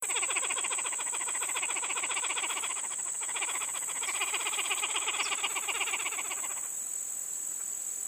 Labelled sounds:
Pied-billed Grebe (Podilymbus podiceps)
- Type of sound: song
- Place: Candiota, Rio Grande do Sul, Brazil
- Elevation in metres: 130
- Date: 2014-05-26 13:00